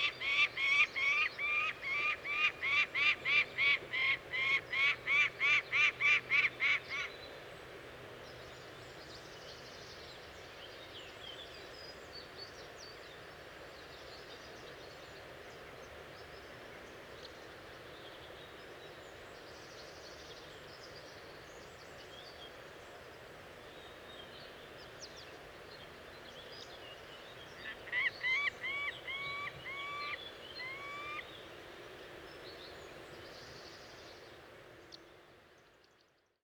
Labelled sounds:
Peregrine Falcon (Falco peregrinus)
- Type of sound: call